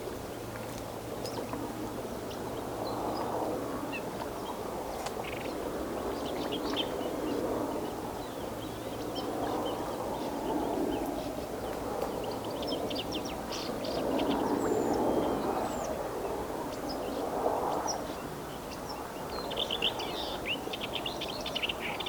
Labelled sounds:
Paddyfield Warbler (Acrocephalus agricola)
- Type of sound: song